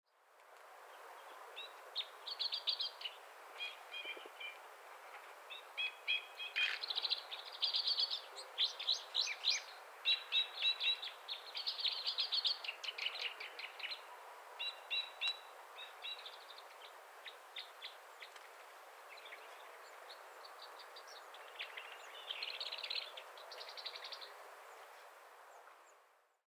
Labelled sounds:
Two-barred Crossbill (Loxia leucoptera)
- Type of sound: call, song
- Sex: male
- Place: Gmina Lipowiec Kościelny, mławski, mazowieckie, Poland
- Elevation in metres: 160
- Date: 2014-02-08 13:30